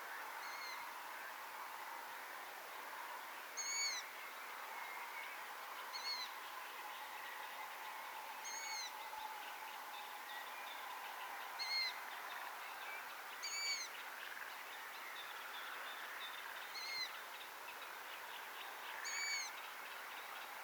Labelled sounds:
Long-eared Owl (Asio otus)
- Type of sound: begging call